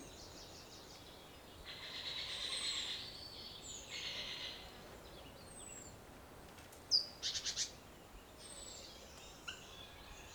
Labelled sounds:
Great Tit (Parus major)
- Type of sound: alarm call